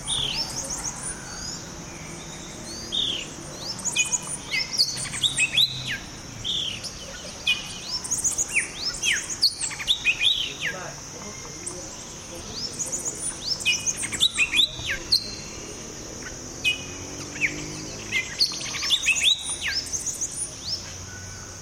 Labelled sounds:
Olivaceous Saltator (Saltator olivascens)
- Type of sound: song